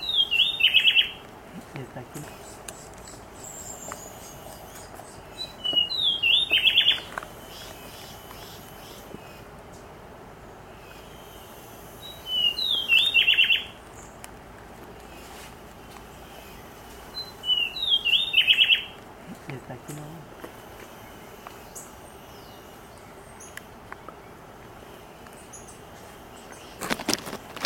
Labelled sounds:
Rufous-breasted Wren (Pheugopedius rutilus)
- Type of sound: song